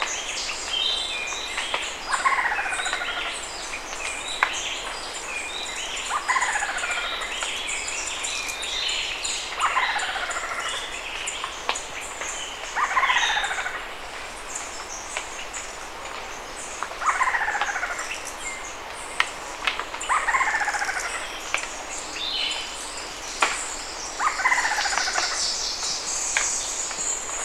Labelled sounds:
Golden-headed Quetzal (Pharomachrus auriceps)
- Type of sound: call
- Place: San Isidro lodge, Napo, Ecuador
- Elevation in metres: 1800
- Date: 2006-02-20 16:30
- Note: ID certainty 100%. (Archiv. tape 194 side A track 7 seq. A)